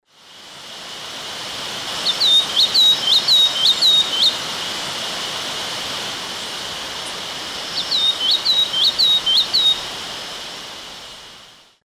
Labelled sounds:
Olivaceous Greenlet (Hylophilus olivaceus)
- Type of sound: song
- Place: Zamora-Chinchipe: Río Bombuscaro, Ecuador
- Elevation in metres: 1000